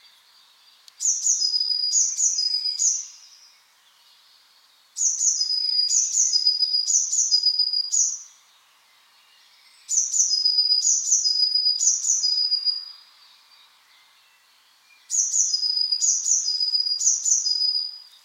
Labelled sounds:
Eurasian Blue Tit (Cyanistes caeruleus)
- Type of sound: song